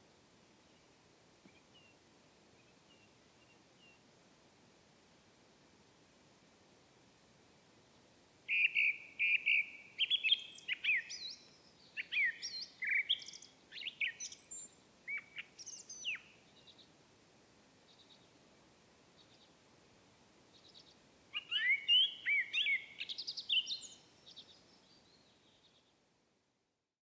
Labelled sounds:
Song Thrush (Turdus philomelos)
- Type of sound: song